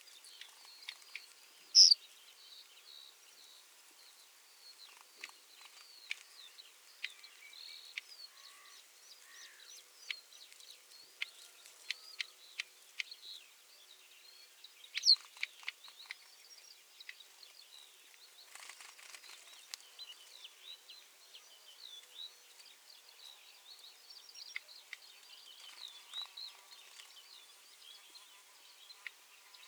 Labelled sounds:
Bluethroat (Luscinia svecica)